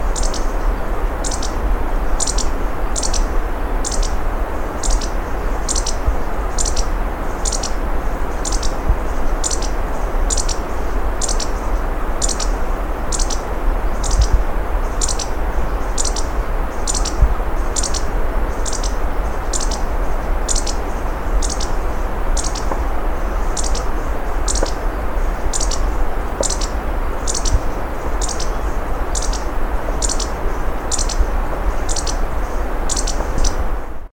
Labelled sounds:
Lesser Violetear (Colibri cyanotus)
- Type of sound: song